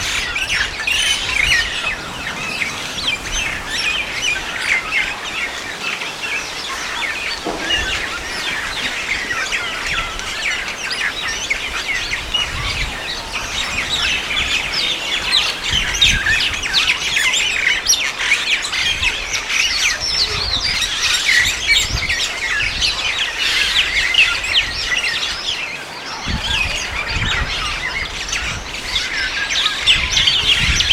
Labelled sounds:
Common Myna (Acridotheres tristis)
- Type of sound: call
- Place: Jamestown, Jamestown, Saint Helena, United Kingdom
- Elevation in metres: 40
- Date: 2016-04-18 09:00